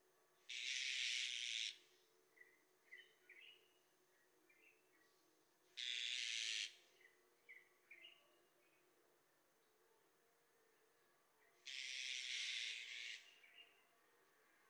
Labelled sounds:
Azure-winged Magpie (Cyanopica cyanus)